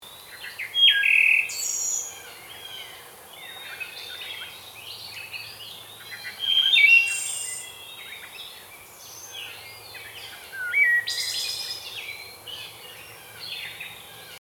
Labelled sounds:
Wood Thrush (Hylocichla mustelina)
- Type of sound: dawn song, song
- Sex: male
- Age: adult
- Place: Stephens State Forest - Middle Area Campground, Lucas County, Iowa, United States
- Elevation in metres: 320
- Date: 2023-07-15 05:00